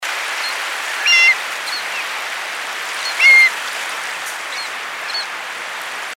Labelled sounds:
Willet (Tringa semipalmata)
- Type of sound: call
- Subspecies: inornata
- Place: Broussard Beach, Cameron, Louisiana, United States
- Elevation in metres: 0
- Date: 2015-05-02 19:00
- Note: Calls from a mostly non-breeding-plumaged bird as I approached on tidal flat on beach